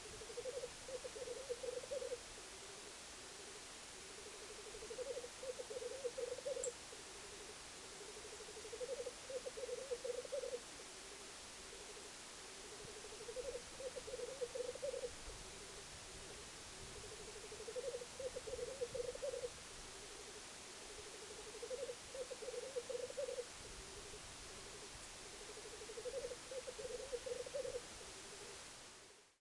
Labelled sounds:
Black Grouse (Lyrurus tetrix)
- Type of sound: song